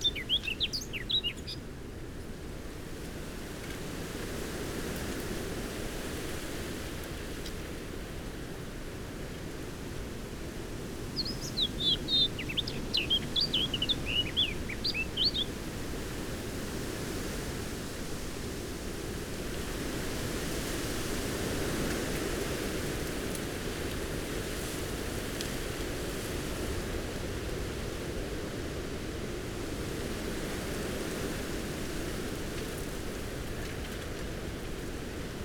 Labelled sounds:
Eurasian Blackcap (Sylvia atricapilla)
- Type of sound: song